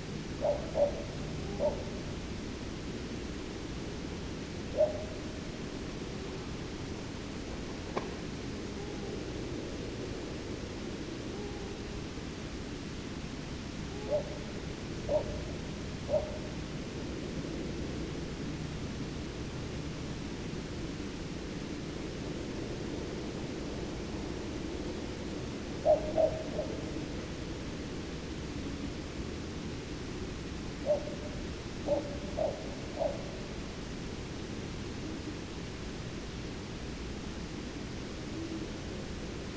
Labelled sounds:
Tawny Owl (Strix aluco)
- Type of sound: song